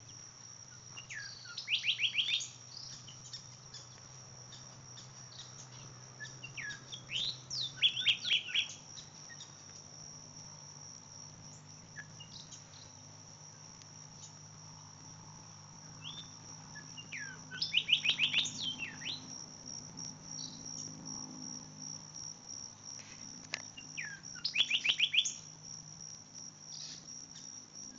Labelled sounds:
Sinaloa Wren (Thryophilus sinaloa)
- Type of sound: call, song
- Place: Camino al Cocodrilario, San Blas, Nayarit, Mexico
- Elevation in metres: 0
- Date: 2015-03-15 09:59